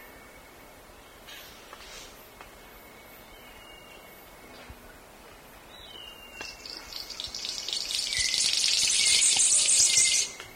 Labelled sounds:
King of Saxony Bird-of-paradise (Pteridophora alberti)
- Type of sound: song